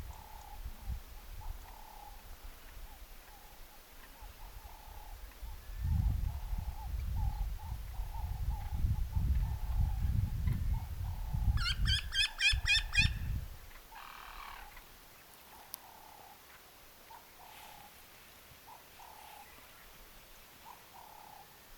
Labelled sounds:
Red-throated Wryneck (Jynx ruficollis)
- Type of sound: call